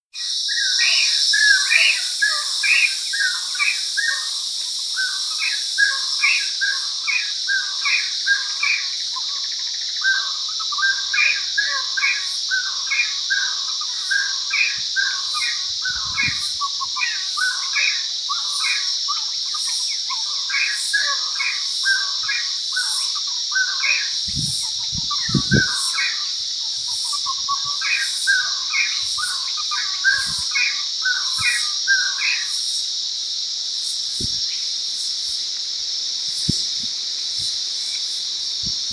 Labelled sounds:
Pale-vented Bush-hen (Amaurornis moluccana)
- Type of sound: call
- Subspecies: ruficrissa
- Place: Hillview Court Reserve, Dayboro, SE Queensland, Australia
- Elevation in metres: 70
- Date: 2017-02-15 08:30
- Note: A pair has been recorded in the area for past 5 months and I was keen to confirm presence, response to playback was immediate in area of wet scrub some 20m away